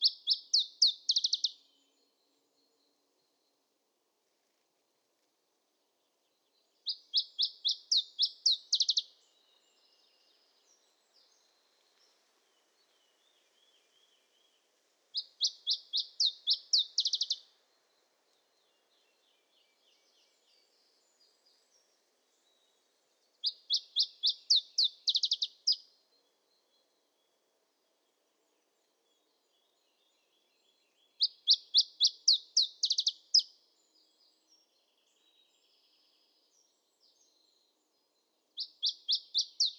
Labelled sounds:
Iberian Chiffchaff (Phylloscopus ibericus)
- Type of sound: song